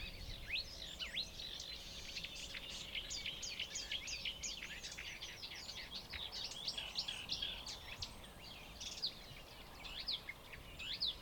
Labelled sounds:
Marsh Warbler (Acrocephalus palustris)
- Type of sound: song